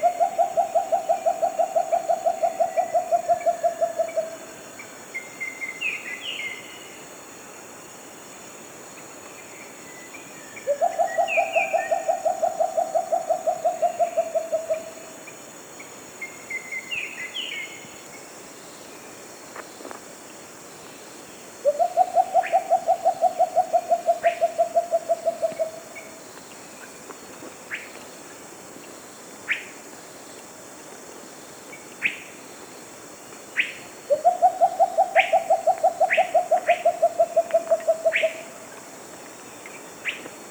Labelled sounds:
Philippine Coucal (Centropus viridis)
- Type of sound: song